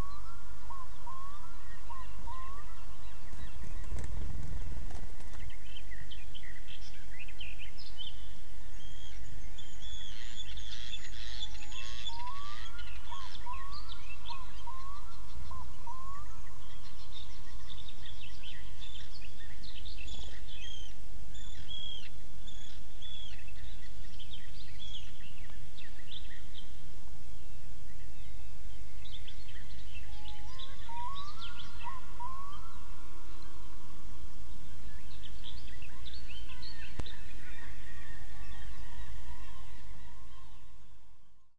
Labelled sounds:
Black-throated Loon (Gavia arctica)